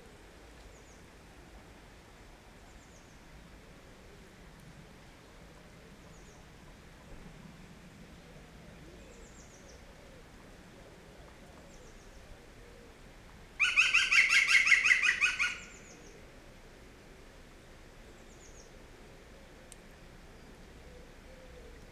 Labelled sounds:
European Green Woodpecker (Picus viridis)
- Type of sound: song